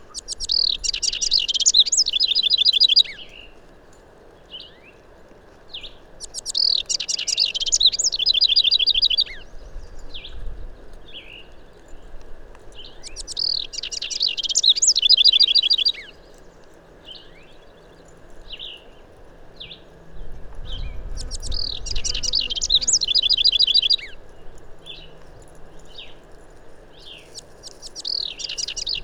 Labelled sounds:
House Wren (Troglodytes aedon)
- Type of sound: song